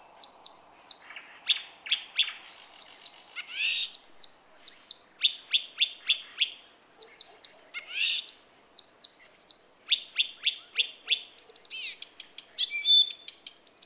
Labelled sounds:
Blyth's Reed Warbler (Acrocephalus dumetorum)